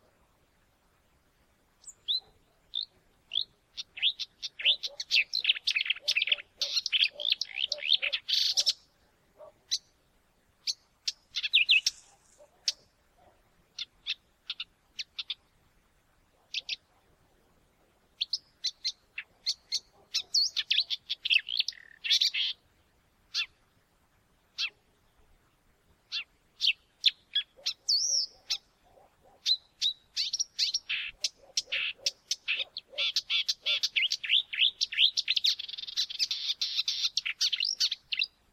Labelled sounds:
Marsh Warbler (Acrocephalus palustris)
- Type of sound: song